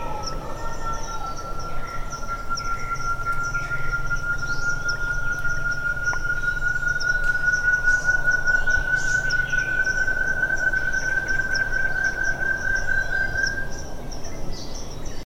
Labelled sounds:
Orange-necked Partridge (Arborophila davidi)